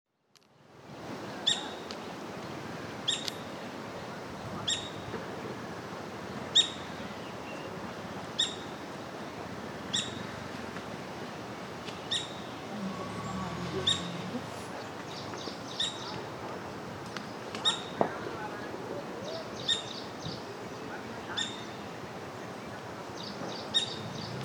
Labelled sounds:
Streak-throated Woodpecker (Picus xanthopygaeus)
- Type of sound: call
- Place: Haputale (near Miriyabedde), Badulla, Uva Province, Sri Lanka
- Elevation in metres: 1900
- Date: 2021-04-14 05:00